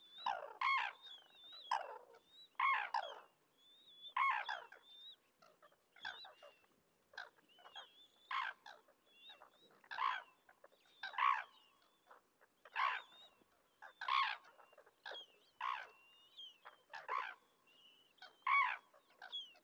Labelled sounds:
Red-crowned Crane (Grus japonensis)